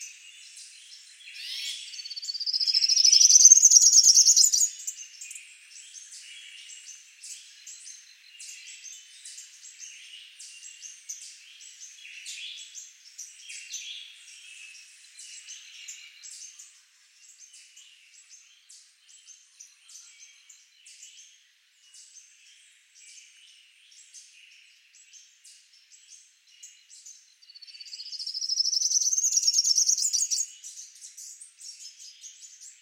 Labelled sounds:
Three-striped Warbler (Basileuterus tristriatus)
- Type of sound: song
- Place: Cesar, Manaure, Serranía del Perijá, arriba de El Cinco, Colombia
- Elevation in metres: 2800
- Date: 2016-12-15 06:00